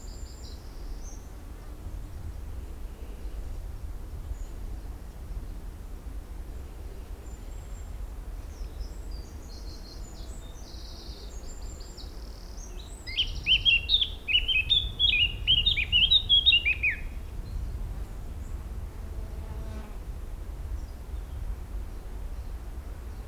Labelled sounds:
Eurasian Blackcap (Sylvia atricapilla)